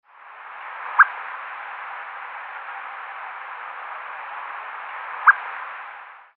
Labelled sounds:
Creamy-bellied Thrush (Turdus amaurochalinus)
- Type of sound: song
- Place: Acambuco, Tartagal, Salta, Argentina
- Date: 2005-08-10